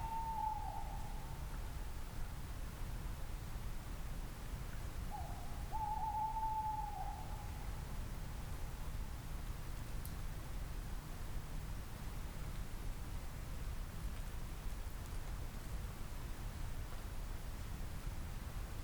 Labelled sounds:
Tawny Owl (Strix aluco)
- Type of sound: song